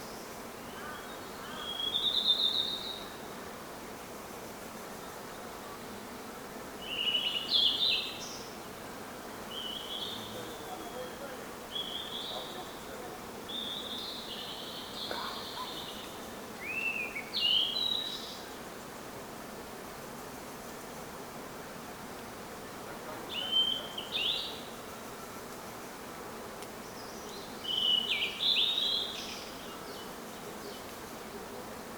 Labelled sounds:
Yellow-rumped Flycatcher (Ficedula zanthopygia)
- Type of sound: song